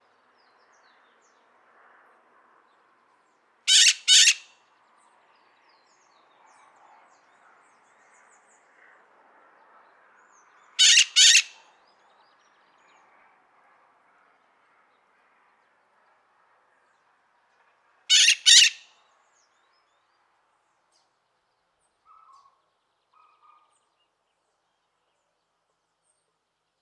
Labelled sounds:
White-eyed Parakeet (Psittacara leucophthalmus)
- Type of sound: call, flight call, song
- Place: Brotas, Brotas, São Paulo, Brazil
- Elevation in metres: 650
- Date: 2019-02-17 07:00